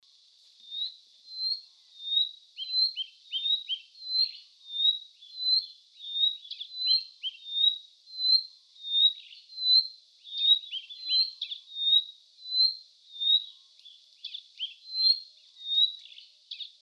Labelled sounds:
Eastern Black-headed Batis (Batis minor)
- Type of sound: call
- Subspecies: suahelica
- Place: Arabuko-Sokoke Forest, Kenya
- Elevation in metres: 60
- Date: 2018-12-05 10:44